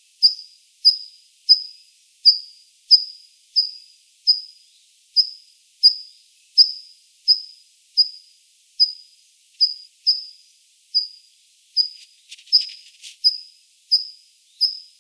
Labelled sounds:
Tree Pipit (Anthus trivialis)
- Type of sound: alarm call